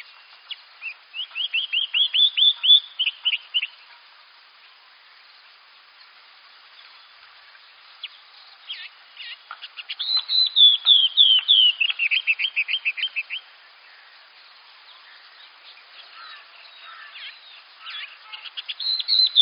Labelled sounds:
Spiny Babbler (Turdoides nipalensis)
- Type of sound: subsong